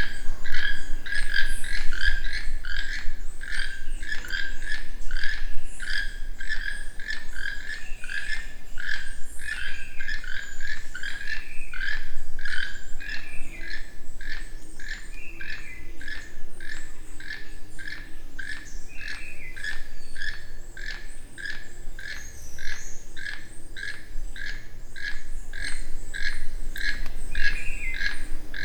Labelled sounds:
Keel-billed Toucan (Ramphastos sulfuratus)
- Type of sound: song